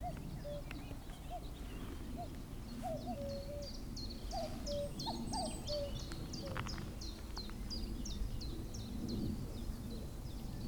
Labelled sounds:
Common Cuckoo (Cuculus canorus)
- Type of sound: song
- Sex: male
- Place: East Cambridgeshire District (near Wicken), Cambridgeshire, England, United Kingdom
- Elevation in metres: 0
- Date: 2022-05-23 11:00
- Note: Tascam DR-05. No modification to vocalisation. Calls of two cuckoos that were together in same tree before flying off together